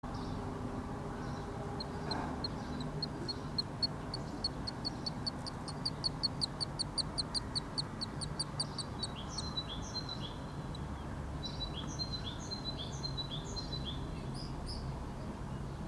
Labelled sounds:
Common Swift (Apus apus)
- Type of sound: call
- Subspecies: apus
- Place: Башмачникова (near Cheboksary), gorod Cheboksary, Chuvashia, Russian Federation
- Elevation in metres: 160
- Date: 2019-05-28 07:30